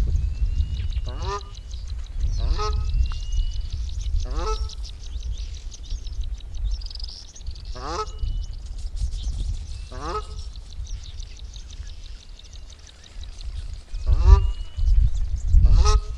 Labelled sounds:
South African Shelduck (Tadorna cana)
- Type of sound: call